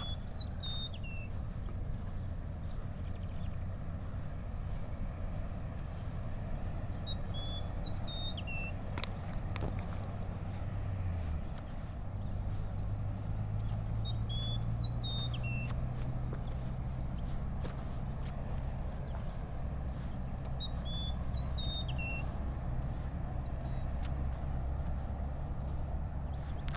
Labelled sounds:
Western Bristlebird (Dasyornis longirostris)
- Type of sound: song